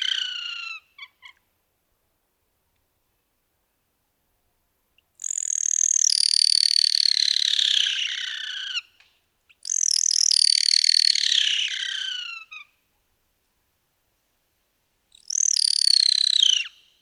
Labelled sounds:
Greater Sooty Owl (Tyto tenebricosa)
- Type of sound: call